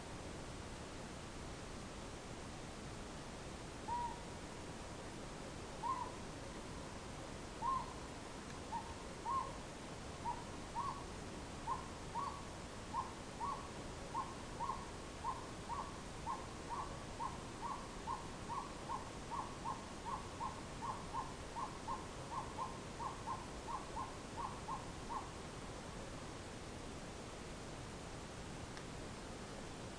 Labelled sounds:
Asian Barred Owlet (Glaucidium cuculoides)
- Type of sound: call
- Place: Wangdue Phodrang, Bhutan
- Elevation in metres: 1300
- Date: 2017-02-14 06:00